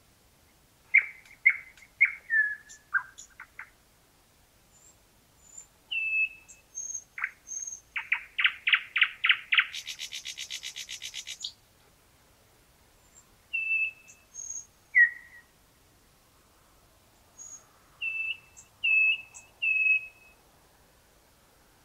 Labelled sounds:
Thrush Nightingale (Luscinia luscinia)
- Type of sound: song